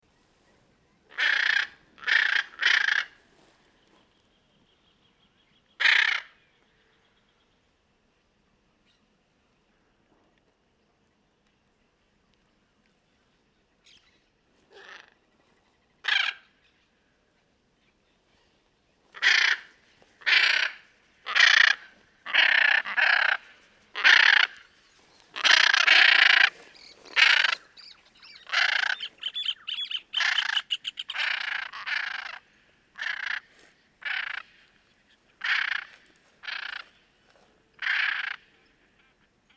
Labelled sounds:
Hyacinth Macaw (Anodorhynchus hyacinthinus)
- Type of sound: call
- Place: Pousada Piuval, Transpantaneira km 12, MT, Brazil
- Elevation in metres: 120
- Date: 2012-10-12 07:30
- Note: natural vocalizations; calls from a pair of birds perched in a tall tree and then in flight in fairly open savanna